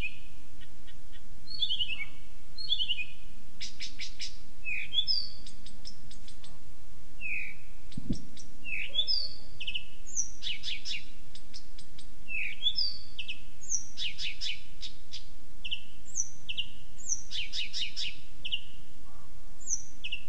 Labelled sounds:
Blyth's Reed Warbler (Acrocephalus dumetorum)
- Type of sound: song